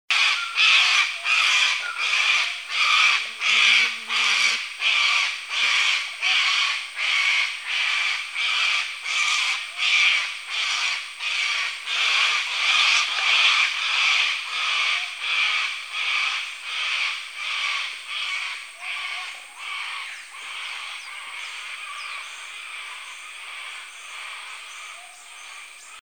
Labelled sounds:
Sulphur-crested Cockatoo (Cacatua galerita)
- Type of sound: call
- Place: Waam, Wasur NP, Indonesia
- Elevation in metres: 11
- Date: 2019-08-28 07:10